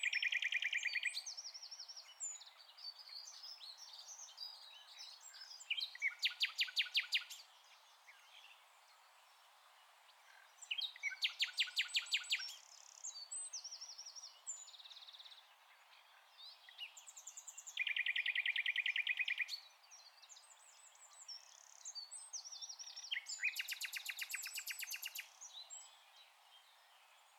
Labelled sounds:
Common Nightingale (Luscinia megarhynchos)
- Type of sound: song